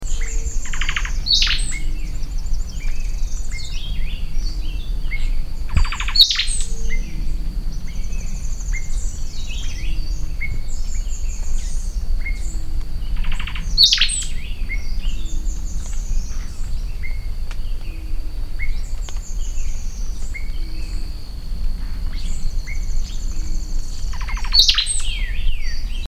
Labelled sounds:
Bay Wren (Cantorchilus nigricapillus)
- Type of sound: song
- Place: Ecuador Mindo, Pichincha, Ecuador
- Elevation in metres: 1300
- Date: 2003-02-25 9:45